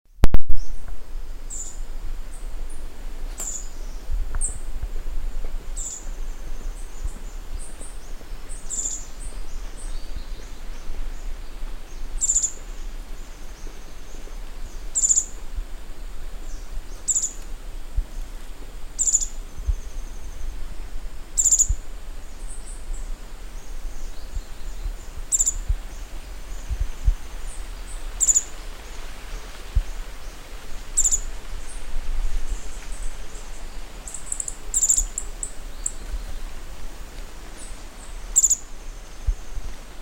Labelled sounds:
Togian White-eye (Zosterops somadikartai)
- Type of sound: call
- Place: Batudaka, Togian Islands, Indonesia
- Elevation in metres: 15
- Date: 2008-12-15